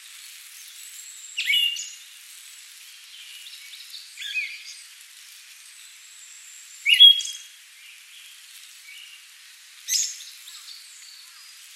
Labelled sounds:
Siberian Thrush (Geokichla sibirica)
- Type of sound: song